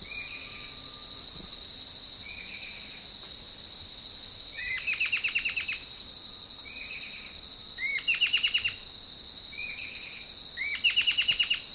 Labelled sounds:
Imeri Warbling Antbird (Hypocnemis flavescens)